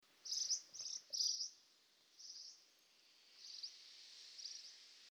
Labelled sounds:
Swinhoe's Minivet (Pericrocotus cantonensis)
- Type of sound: call, flight call
- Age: adult
- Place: Haiwan Forest Park, Fengxian, Shanghai, China
- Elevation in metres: 0
- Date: 2019-05-25 09:49